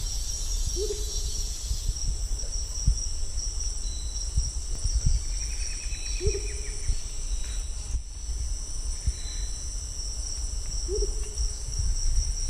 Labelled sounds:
Amazonian Motmot (Momotus momota)
- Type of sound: song
- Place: Allpahuayo-Mishana Reserve, Loreto, Peru
- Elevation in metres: 100
- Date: 2006-10-09 10:00